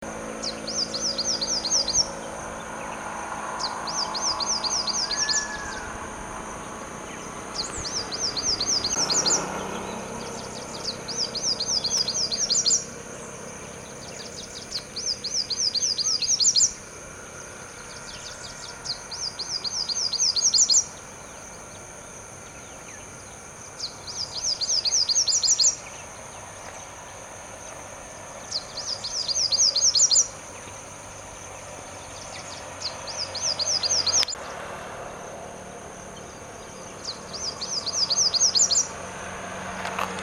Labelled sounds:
Grey-breasted Prinia (Prinia hodgsonii)
- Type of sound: song
- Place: Manipal, Udupi, Karnataka, India
- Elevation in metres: 100
- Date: 2018-07-05 08:00